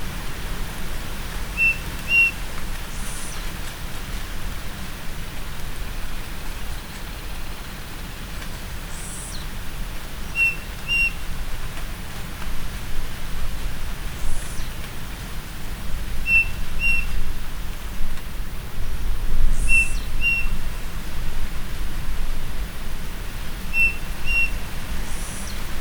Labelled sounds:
Striped Cuckoo (Tapera naevia)
- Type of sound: song